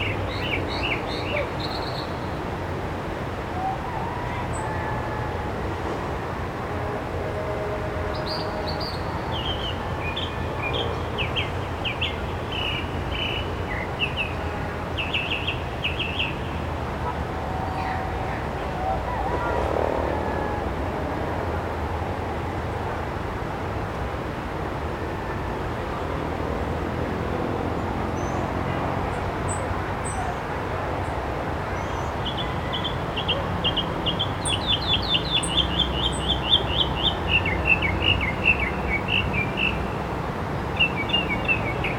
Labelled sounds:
Northern Mockingbird (Mimus polyglottos)
- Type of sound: song